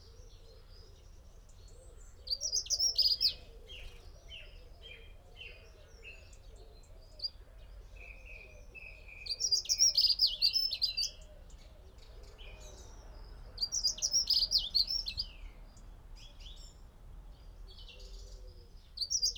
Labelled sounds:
Dunnock (Prunella modularis)